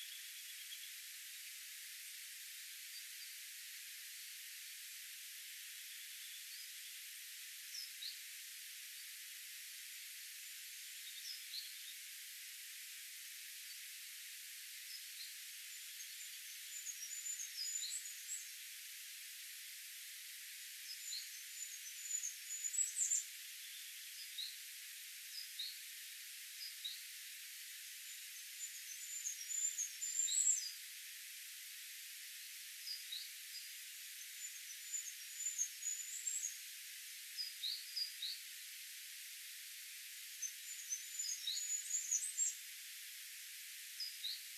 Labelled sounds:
Goldcrest (Regulus regulus)
- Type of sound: song